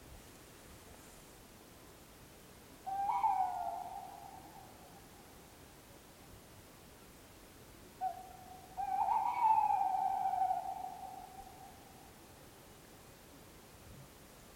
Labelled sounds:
Tawny Owl (Strix aluco)
- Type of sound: song